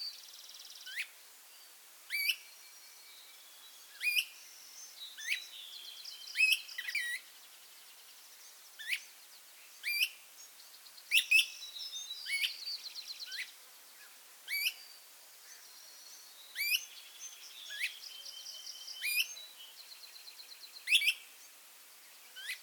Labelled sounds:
Nutting's Flycatcher (Myiarchus nuttingi)
- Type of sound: dawn song